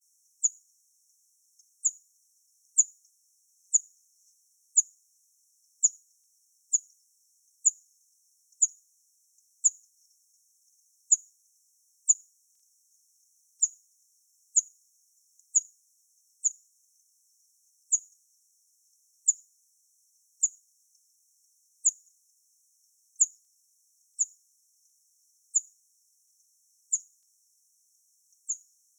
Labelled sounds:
Cirl Bunting (Emberiza cirlus)
- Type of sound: call
- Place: Hacıköy Köyü, Biga, Çanakkale, Turkey
- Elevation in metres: 50
- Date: 2019-04-21 13:47